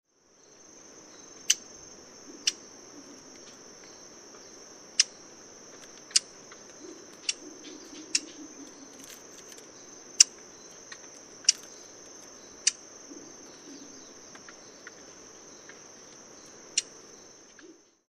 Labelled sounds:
Fiji Bush Warbler (Horornis ruficapilla)
- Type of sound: call
- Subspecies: ruficapilla
- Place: Vunisea - Namara Road, Kadavu, Fiji
- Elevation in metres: 100
- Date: 2012-06-28 15:25
- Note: Bird calling in lowest strata on edge of secondary forest moving slowly through dense cover. Recording equipment: Telinga Pro 7 Stereo Dat Mic, Sound Devices 702